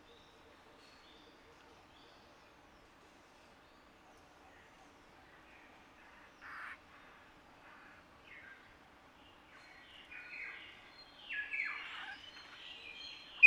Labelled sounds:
Ethiopian Oriole (Oriolus monacha)
- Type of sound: song